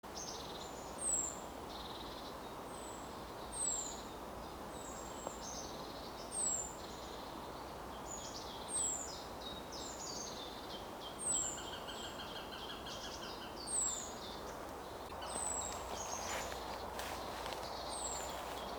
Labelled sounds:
Common Blackbird (Turdus merula)
- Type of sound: alarm to A. nisus
- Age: adult
- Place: Botanicheskiy sad (near Cheboksary), Gorod Cheboksary, Chuvashia, Russian Federation
- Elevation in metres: 160
- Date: 2023-07-02 11:00